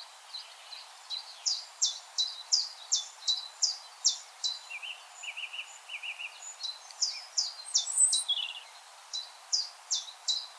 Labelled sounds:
Common Chiffchaff (Phylloscopus collybita)
- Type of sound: song